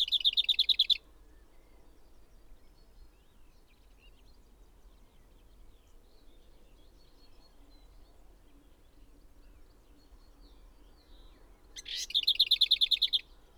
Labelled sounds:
Lesser Whitethroat (Curruca curruca)
- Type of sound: song